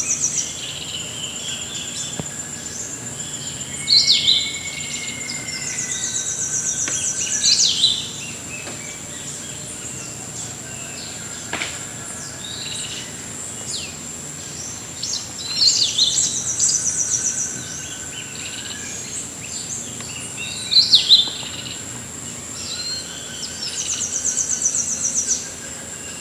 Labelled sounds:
Grey-mantled Wren (Odontorchilus branickii)
- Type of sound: song